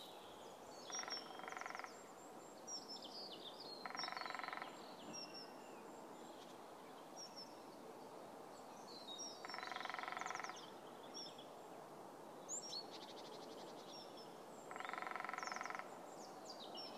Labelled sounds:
Lesser Spotted Woodpecker (Dryobates minor)
- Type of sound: drumming, male and female
- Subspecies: comminutus
- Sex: female, male
- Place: Breckland District, Norfolk, England, United Kingdom
- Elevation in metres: 30
- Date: 2018-02-17 07:00
- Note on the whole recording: Birds seen in breeding habitat, male and female are drumming in this recording and responding to each other; this is especially audible from 0:40, 1:05, 1:32, 1:49 etc. with their drumming over-lapping at 2:06. Both birds were seen drumming, the louder bird is the male, to which I was closer, the softer less regular drumming from the female. Unedited mobile phone recording. Please excuse the low volume of the recording and the background traffic noise